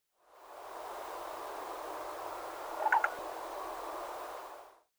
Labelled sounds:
Black-billed Cuckoo (Coccyzus erythropthalmus)
- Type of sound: flight call
- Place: Elkins Park, PA, United States
- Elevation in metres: 60
- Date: 2013-05-17 00:26
- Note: nocturnal call